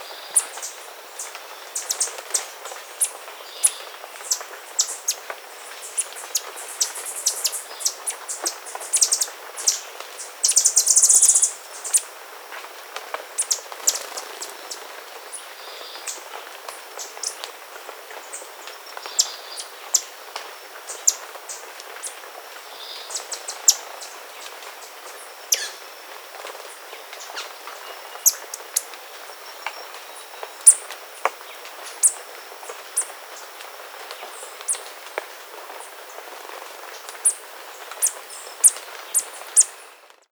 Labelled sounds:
Rufous-throated Tanager (Ixothraupis rufigula)
- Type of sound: call
- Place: Amagusa Reserve Pichincha, Ecuador
- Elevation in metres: 1300
- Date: 2017-09-25 14:00
- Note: different calls of at least 3 inds. at a feeder